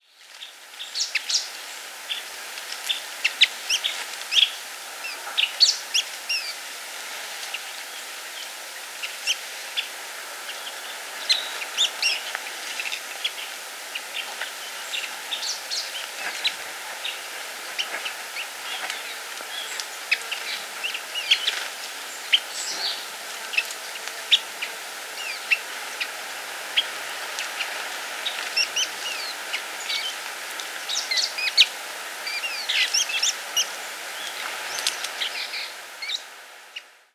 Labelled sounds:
Bar-throated Minla (Actinodura strigula)
- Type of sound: call
- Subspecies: yunnanensis
- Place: Mount Victoria, Myanmar
- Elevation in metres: 2800
- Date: 2019-11-21 13:56